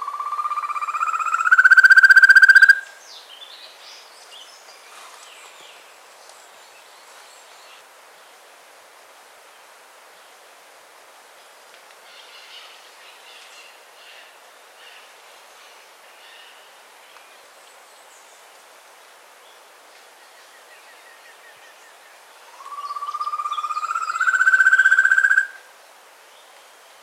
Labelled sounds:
Rufous-tailed Antthrush (Chamaeza ruficauda)
- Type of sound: song